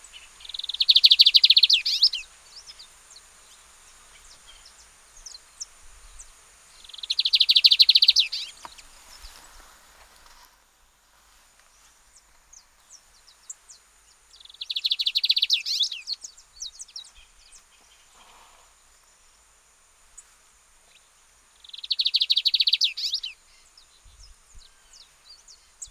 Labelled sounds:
Lined Seedeater (Sporophila lineola)
- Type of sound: song
- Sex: male
- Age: adult
- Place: São Francisco do Sul, Santa Catarina, Brazil
- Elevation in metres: 20
- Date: 2020-01-15 10:11